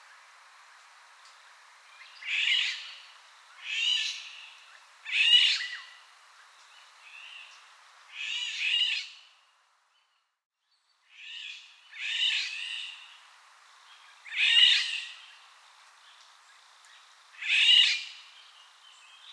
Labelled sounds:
Eurasian Golden Oriole (Oriolus oriolus)
- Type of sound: call